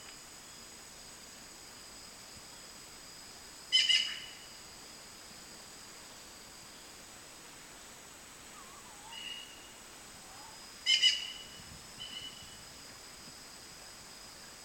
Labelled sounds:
Black-chested Jay (Cyanocorax affinis)
- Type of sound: song